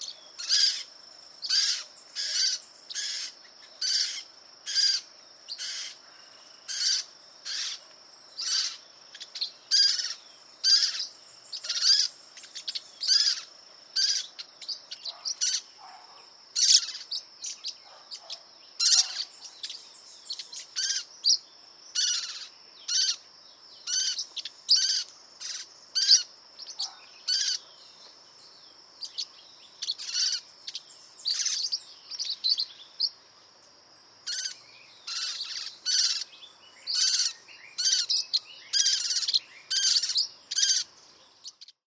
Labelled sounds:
Spectacled Parrotlet (Forpus conspicillatus)
- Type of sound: call
- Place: El Encanto Lodge, Palestina, Huila, Colombia
- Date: 2021-11-14 17:00
- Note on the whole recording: Begging calls of juveniles with adults